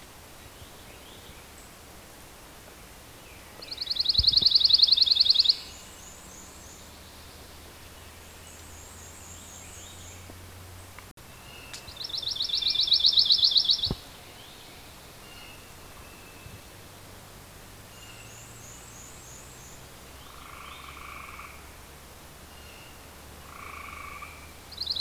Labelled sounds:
Pine Warbler (Setophaga pinus)
- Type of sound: song